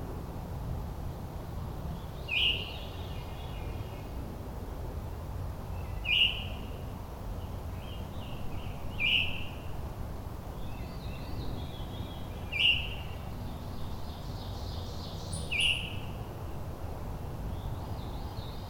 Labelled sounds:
Veery (Catharus fuscescens)